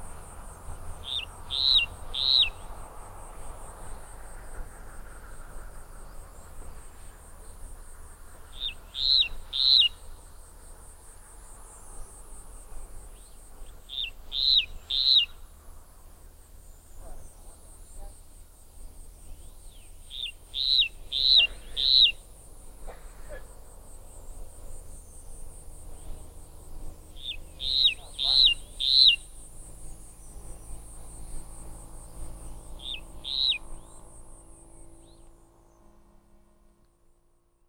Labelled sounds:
Javan Bush Warbler (Locustella montis)